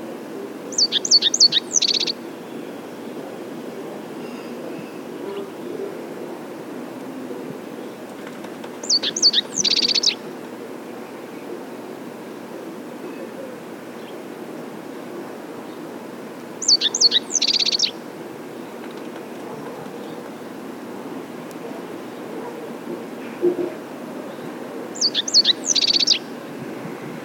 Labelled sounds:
Rufous-crowned Sparrow (Aimophila ruficeps)
- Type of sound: song